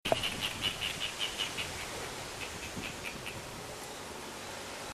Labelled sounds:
White Tern (Gygis alba)
- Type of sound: cal
- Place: Baie Beau Vallon, Mahe, Seychelles
- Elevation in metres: 5
- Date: 2012-04-20
- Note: Flock of 4 birds roosting. Common on Mahe island